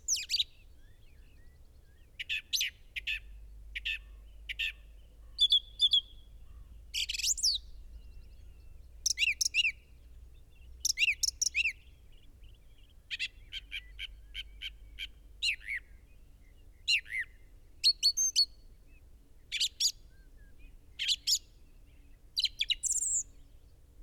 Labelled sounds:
Song Thrush (Turdus philomelos)
- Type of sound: song